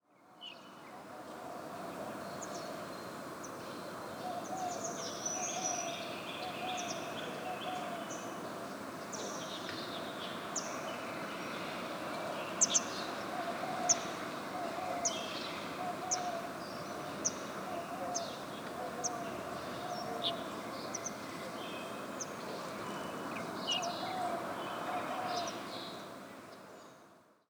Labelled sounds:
Grey Wagtail (Motacilla cinerea)
- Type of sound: call, flight call, subsong
- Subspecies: cinerea
- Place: Tianlin Community, Shanghai, China
- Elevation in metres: 10
- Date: 2022-11-23 07:13
- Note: unattended recording, urban habitat same individual as in XC763261 recorded synchronously from different recorder position